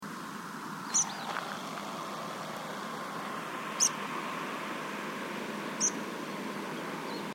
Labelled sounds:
Water Pipit (Anthus spinoletta)
- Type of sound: call
- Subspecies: coutellii
- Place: Hevel Eilot, Southern District, Israel
- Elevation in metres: 400
- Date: 2013-11-19 10:30